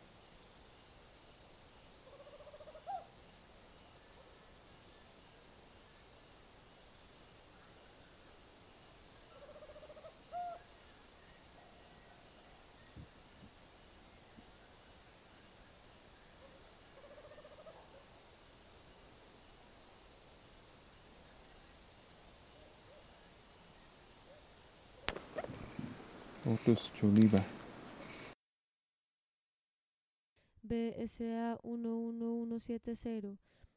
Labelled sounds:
Tropical Screech Owl (Megascops choliba)
- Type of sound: song